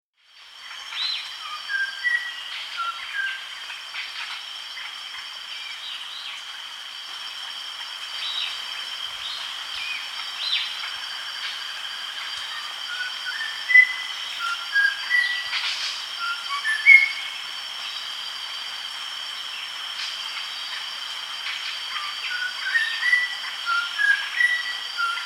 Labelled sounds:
Sooty Ant Tanager (Habia gutturalis)
- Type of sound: song
- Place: Bellavista reserve, Victoria, Caldas, Colombia
- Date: 2009-12-28 07:45